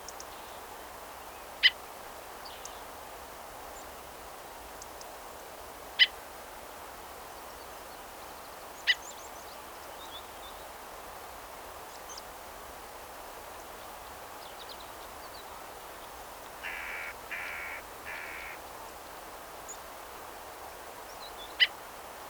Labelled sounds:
Redwing (Turdus iliacus)